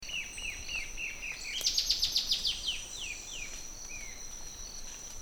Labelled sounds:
Cinereous Antshrike (Thamnomanes caesius)
- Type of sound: call
- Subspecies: caesius
- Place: Porto Seguro, Bahia, Brazil
- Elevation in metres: 80
- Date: 2012-05-16 07:00